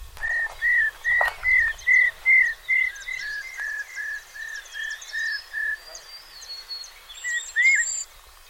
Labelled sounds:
Large Hawk-Cuckoo (Hierococcyx sparverioides)
- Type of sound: call, song
- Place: Longcanggou, Yingjing, Sichuan, China
- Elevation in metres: 1800
- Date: 2015-06-10 11:30